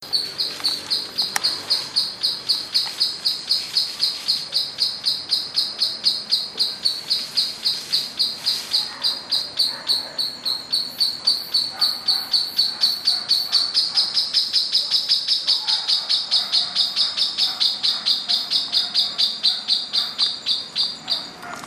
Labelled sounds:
Plain-winged Woodcreeper (Dendrocincla turdina)
- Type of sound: song
- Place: Caraguatatuba, Caraguatatuba, São Paulo, Brazil
- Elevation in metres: 160
- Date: 2015-03-03 08:00
- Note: no filter; Habitat: secondary forest, 300m from border, slope